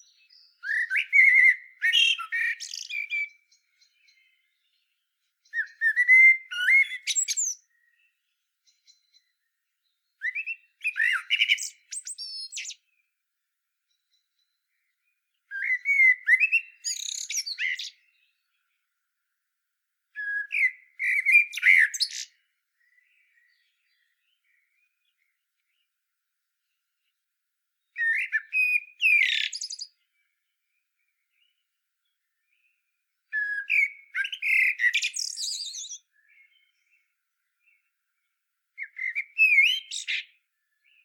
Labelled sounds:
Common Blackbird (Turdus merula)
- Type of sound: song